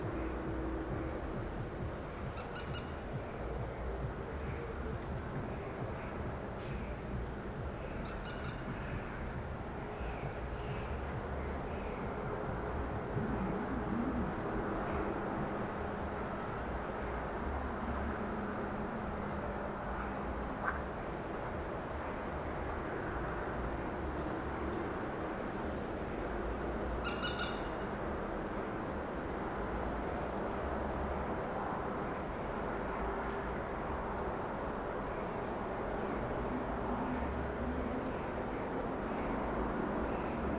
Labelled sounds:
Common Moorhen (Gallinula chloropus)
- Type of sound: nocturnal flight call
- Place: Parc Natural del Delta de l'Ebre (near Camarles), Tarragona, Catalonia, Spain
- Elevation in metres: 10
- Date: 2022-05-14 02:30